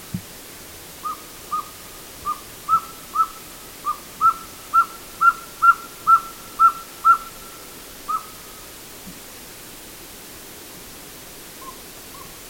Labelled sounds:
Northern Saw-whet Owl (Aegolius acadicus)
- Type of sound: call